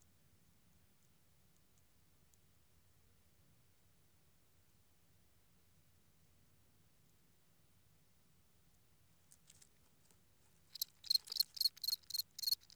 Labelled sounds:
Field Cricket (Gryllus campestris)
- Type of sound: courtship song